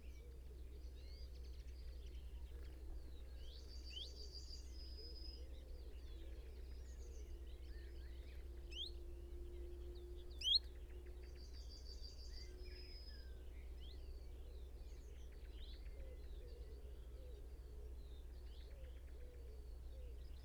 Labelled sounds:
Common Chiffchaff (Phylloscopus collybita)
- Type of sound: call
- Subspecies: collybita
- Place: Ryedale District (near Helperthorpe), North Yorkshire, England, United Kingdom
- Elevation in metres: 80
- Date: 2022-05-28 08:10